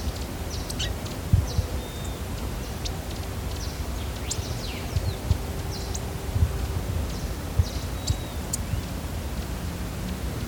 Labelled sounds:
Grey-crested Finch (Lophospingus griseocristatus)
- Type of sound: call